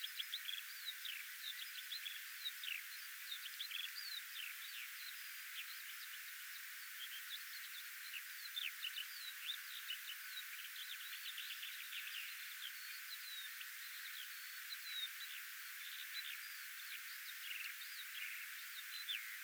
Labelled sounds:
Eurasian Skylark (Alauda arvensis)
- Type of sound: flight call